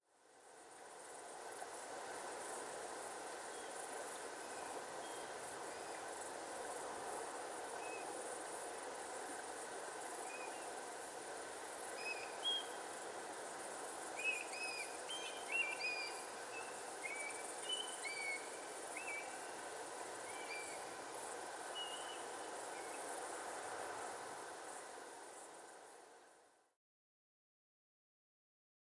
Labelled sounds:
European Golden Plover (Pluvialis apricaria)
- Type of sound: nocturnal flight call
- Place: Landsort, Nynäshamn Municipality, Stockholms län, Sweden
- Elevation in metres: 10
- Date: 2021-09-12 03:30